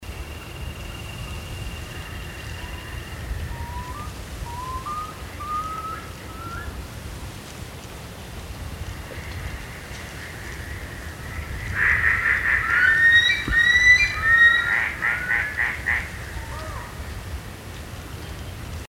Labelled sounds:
Band-tailed Guan (Penelope argyrotis)
- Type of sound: song
- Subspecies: colombiana
- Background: Micrastur semitorquatus (song)
- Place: Magdalena: San Lorenzo ridge, Sierra Nevada de Santa Marta, Colombia
- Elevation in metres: 2220
- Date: 2007-02-07 05:53
- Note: Humid forest. Krabbe (2008) cut 3. Tape reference: A 155